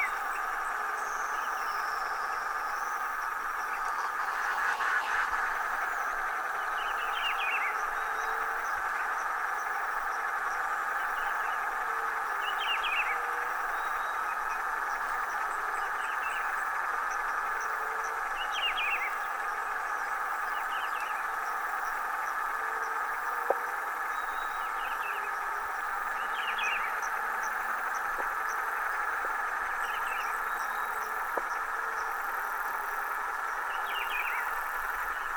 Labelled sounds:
Greater Ani (Crotophaga major)
- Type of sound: canto